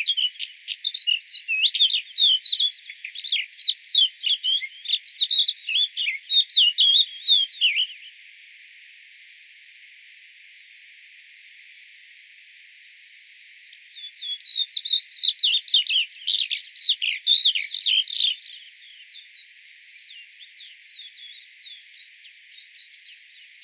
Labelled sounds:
Crested Lark (Galerida cristata)
- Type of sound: song